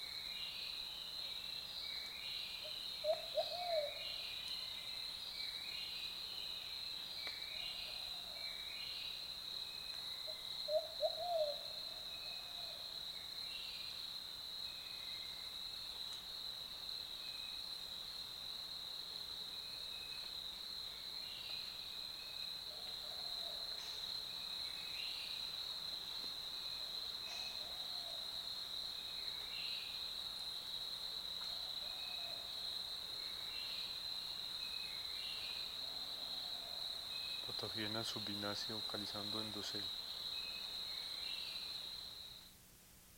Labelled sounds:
Plumbeous Pigeon (Patagioenas plumbea)
- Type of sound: song
- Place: Parque Regional Barbas-Bremen, Filandia, Quindio. Sector Bremen-Buenos Aires, Colombia
- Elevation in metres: 1900
- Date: 2009-04-06 05:45